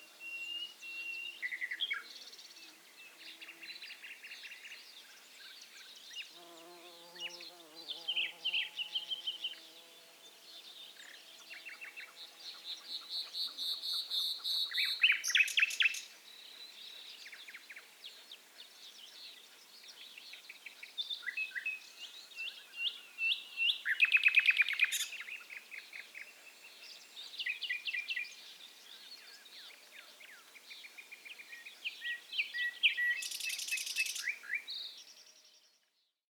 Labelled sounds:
Common Nightingale (Luscinia megarhynchos)
- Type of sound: song